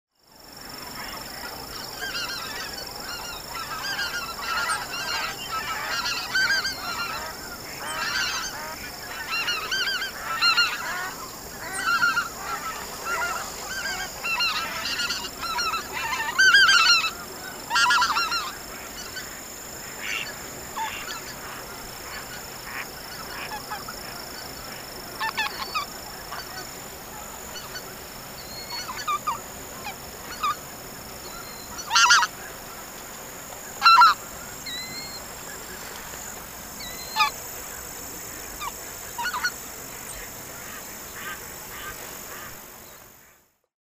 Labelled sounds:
Greater White-fronted Goose (Anser albifrons)
- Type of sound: flight call
- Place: Lacassine NWR, Cameron Parish, Louisiana, United States
- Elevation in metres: 0
- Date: 2016-12-17 06:36